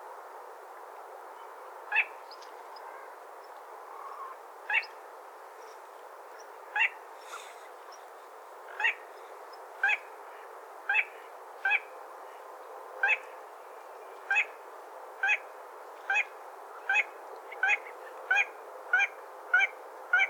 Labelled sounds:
Little Crake (Zapornia parva)
- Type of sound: song